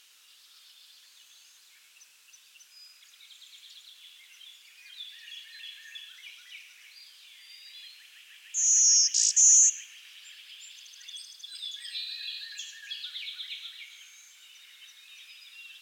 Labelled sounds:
Blue-winged Warbler (Vermivora cyanoptera)